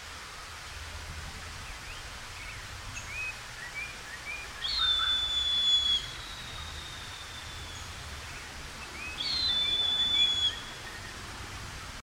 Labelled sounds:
Grey Hawk (Buteo plagiatus)
- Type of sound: call